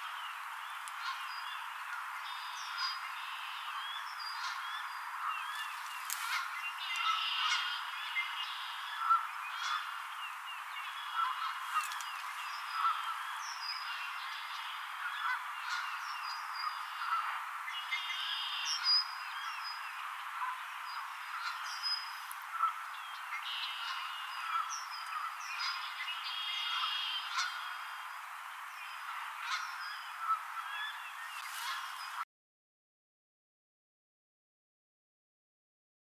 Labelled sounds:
Wood Duck (Aix sponsa)
- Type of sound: call